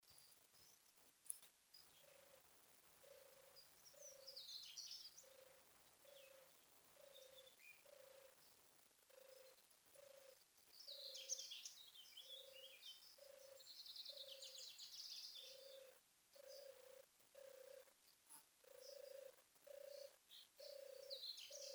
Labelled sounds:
European Turtle Dove (Streptopelia turtur)
- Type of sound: song
- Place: Route des vins (near Wittem), Gulpen-Wittem, Limburg, Netherlands
- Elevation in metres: 160
- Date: 2021-06-07 10:09